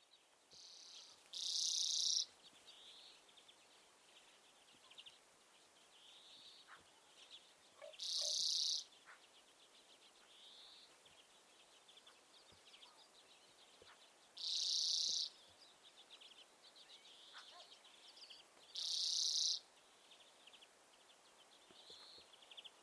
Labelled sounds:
Arctic Redpoll (Acanthis hornemanni)